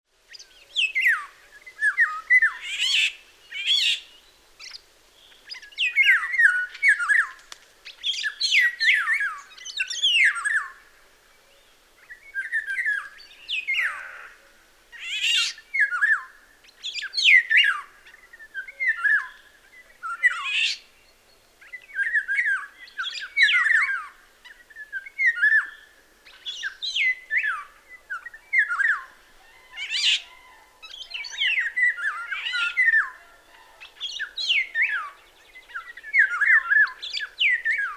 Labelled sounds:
Eurasian Golden Oriole (Oriolus oriolus)
- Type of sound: beak clapping, call, song
- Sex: female, male
- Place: Gmina Zbójna (near Laski), łomżyński, Podlaskie Voivodeship, Poland
- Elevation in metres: 100
- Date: 2014-06-20 19:38
- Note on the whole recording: Uncommon 7 (9) males and 2-3 females party (part of 16min rec)